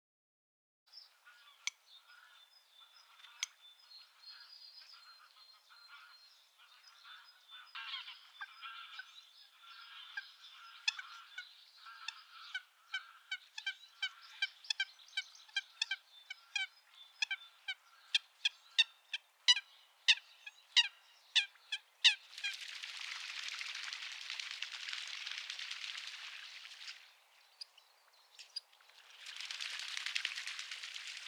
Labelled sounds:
Eurasian Coot (Fulica atra)
- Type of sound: call, exciting calls, water splashing by feet
- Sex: female, male
- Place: Fraueninsel, Chiemsee, Rosenheim, Oberbayern, Bayern, Germany
- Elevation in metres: 500
- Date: 2018-04-07 08:24
- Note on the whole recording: courtship of two coots near the shore